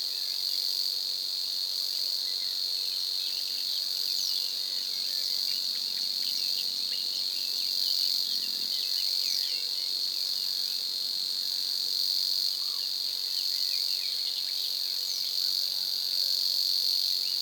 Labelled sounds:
Savi's Warbler (Locustella luscinioides)